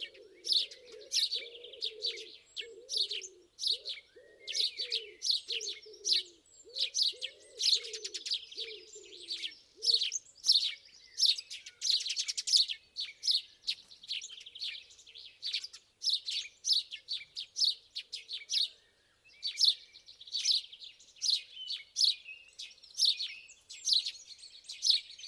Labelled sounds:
House Sparrow (Passer domesticus)
- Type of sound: call